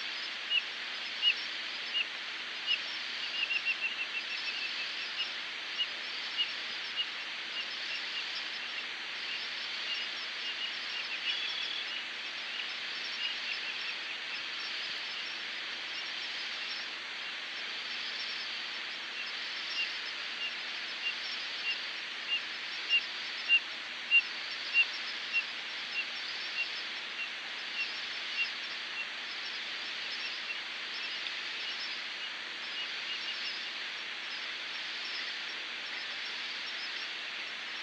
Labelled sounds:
Spotted Nothura (Nothura maculosa)